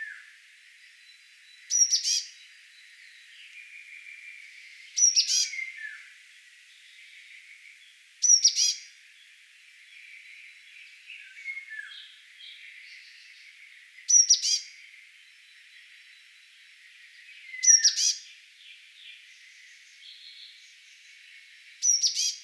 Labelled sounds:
Azure Tit (Cyanistes cyanus)
- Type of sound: call